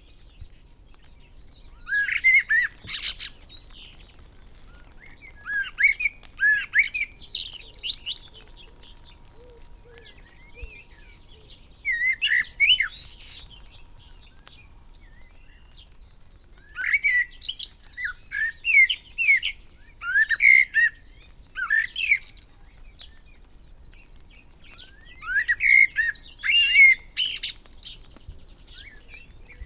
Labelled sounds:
Common Blackbird (Turdus merula)
- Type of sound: song